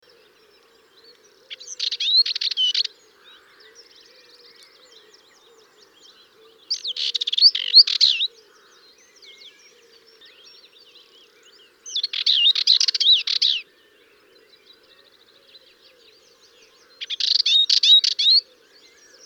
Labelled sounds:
Dartford Warbler (Curruca undata)
- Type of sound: song
- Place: Kelling Heath, Norfolk, United Kingdom
- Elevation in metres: 30
- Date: 2014-06-03 04:58